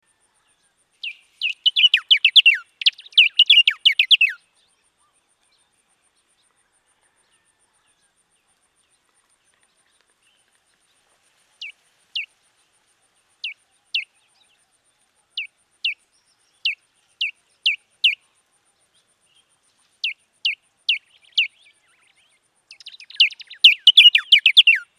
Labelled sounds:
Moustached Grass Warbler (Melocichla mentalis)
- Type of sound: song
- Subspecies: amauroura
- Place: Gambela, trail from the Metu road to the Baro River, Ethiopia
- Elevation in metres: 460
- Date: 2014-12-14 17:40
- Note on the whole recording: song from a bird perched prominently on top of a clump of very tall grass and small bushes, at the edge of a large overgrown field and disturbed secondary forest